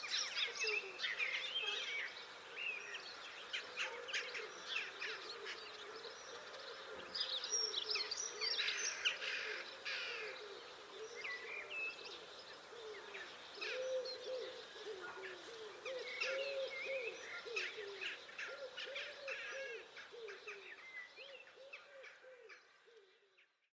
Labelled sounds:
Dunnock (Prunella modularis)
- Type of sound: song